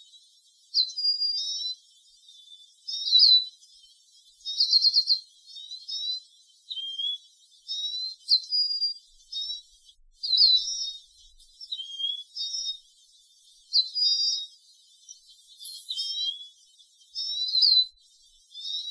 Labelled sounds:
Lesser Goldfinch (Spinus psaltria)
- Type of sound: song